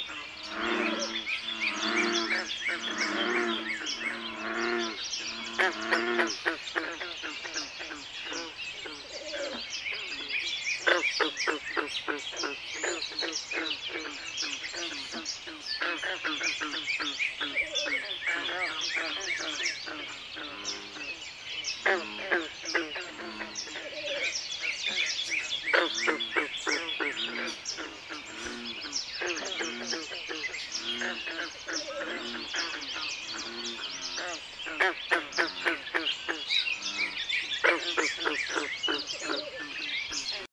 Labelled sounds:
Least Bittern (Ixobrychus exilis)
- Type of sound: song